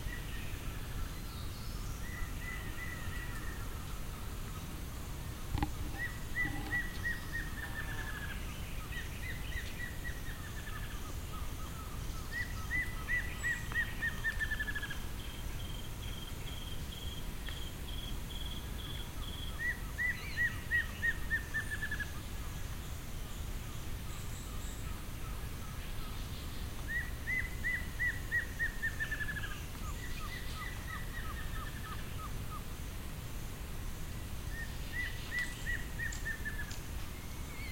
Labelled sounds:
Plain Antvireo (Dysithamnus mentalis)
- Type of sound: song